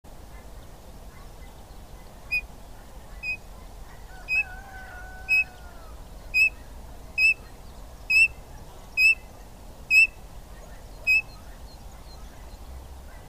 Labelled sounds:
Black-winged Kite (Elanus caeruleus)
- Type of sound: call, flight call
- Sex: female, male
- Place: espartinas, sevilla, andalucía, Spain
- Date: 2017-01-13